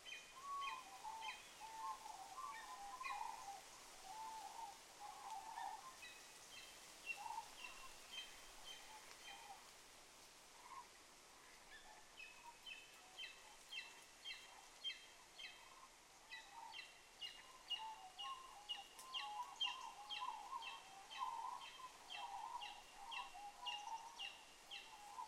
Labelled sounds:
Greater Spotted Eagle (Clanga clanga)
- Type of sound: call